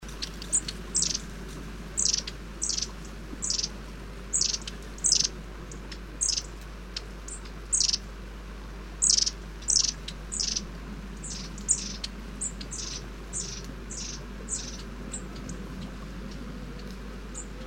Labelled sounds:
Long-tailed Tit (Aegithalos caudatus)
- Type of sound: call
- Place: Torrent de Masquefa, Spain
- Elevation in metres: 180
- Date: 2019-02-15 13:30
- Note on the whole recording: Flock of 5/6 individuals